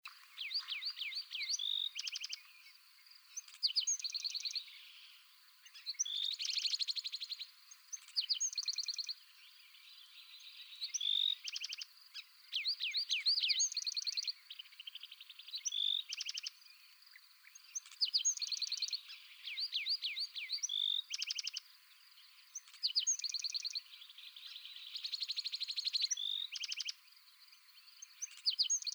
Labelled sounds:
Black-throated Sparrow (Amphispiza bilineata)
- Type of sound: song
- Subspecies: deserticola
- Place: Portal, Arizona, United States
- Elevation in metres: 1400
- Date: 2012-06-17 04:36